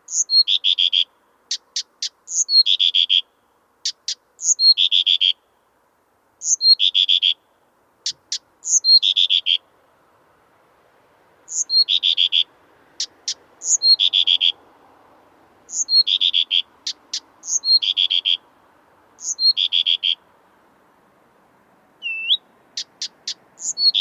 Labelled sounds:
Blyth's Reed Warbler (Acrocephalus dumetorum)
- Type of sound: song